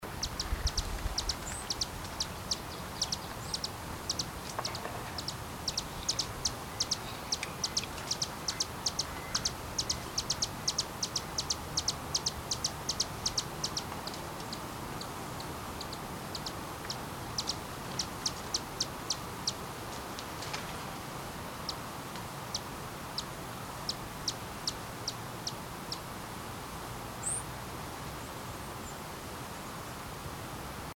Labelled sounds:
Mountain Velvetbreast (Lafresnaya lafresnayi)
- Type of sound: call
- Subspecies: saul
- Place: Zamora-Chinchipe: camp on Ventanilla-Christopher Parson trail, Reserva Tapichalaca, Ecuador
- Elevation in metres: 2650
- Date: 2005-09-04 12:10
- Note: Id.? Song or alarm call and take-off call, not seen.Upper montane forest